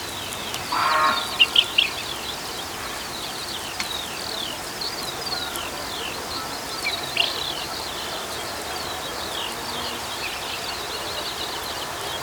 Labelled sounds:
Japanese Quail (Coturnix japonica)
- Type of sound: flight call, nocturnal flight call
- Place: Kabansky District, Buryatiya Republits, Russian Federation
- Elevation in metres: 460
- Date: 2019-06-22 05:00